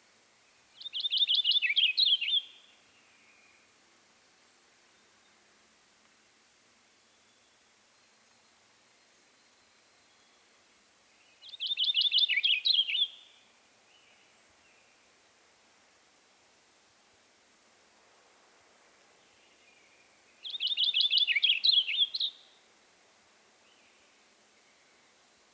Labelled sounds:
Purple Finch (Haemorhous purpureus)